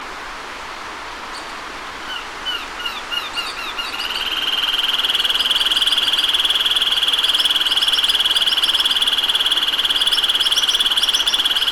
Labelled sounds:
Merida Tapaculo (Scytalopus meridanus)
- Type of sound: song
- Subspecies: meridanus
- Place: El Morro - Aricagua road, Merida, Venezuela
- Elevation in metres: 1000
- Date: 2000-07-30 07:00
- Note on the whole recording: ID certainty 100%. (Archiv. tape 114 side A track 19 seq. B)